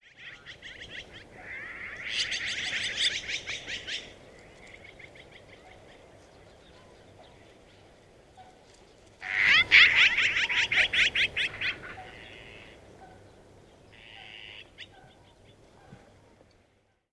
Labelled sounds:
Azure-winged Magpie (Cyanopica cyanus)
- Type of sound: call
- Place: Muraviovka Park, Russian Federation
- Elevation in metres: 120
- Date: 2016-04-21 05:41